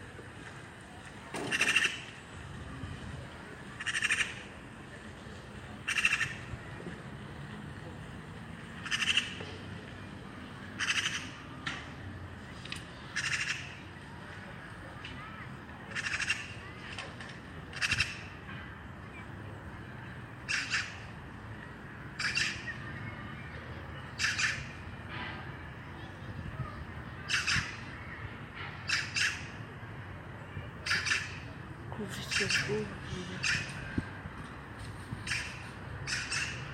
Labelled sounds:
Eurasian Magpie (Pica pica)
- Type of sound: alarm call